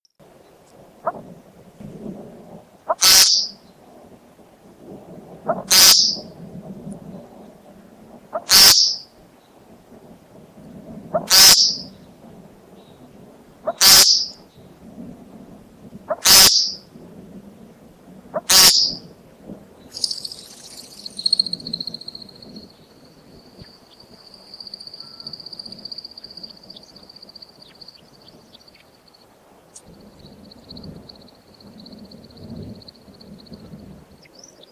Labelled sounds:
American Woodcock (Scolopax minor)
- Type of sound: song
- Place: Brattleboro, VT, United States
- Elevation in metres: 200
- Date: 2010-03-24 19:40
- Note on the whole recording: When you listen carefully you'll hear the following sequence: the thin nasal buzzy 'peent' call preceded by a barely audible 'tuko' sound, the twittering made by the wings during sharp turns, and the vocal chirping during aerial flight which becomes louder as the bird descends. The last part of the descent is silent. Then a soft fluttering of the wings as the bird lands